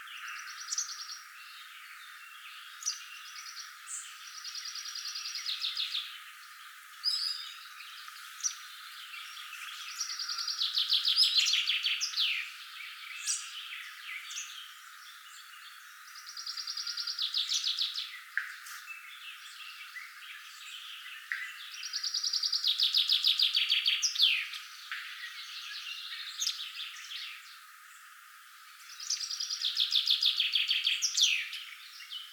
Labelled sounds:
Common Chaffinch (Fringilla coelebs)
- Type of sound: song